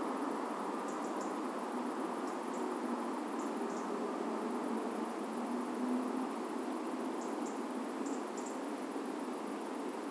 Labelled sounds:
European Robin (Erithacus rubecula)
- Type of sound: call